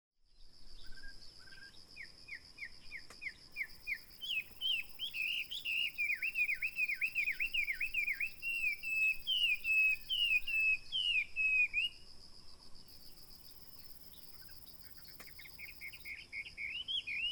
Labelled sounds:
Taiwan Hwamei (Garrulax taewanus)
- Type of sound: song
- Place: Qimei, Ruisui Township, Hualien County, Taiwan
- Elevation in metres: 150
- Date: 2010-05-22 08:00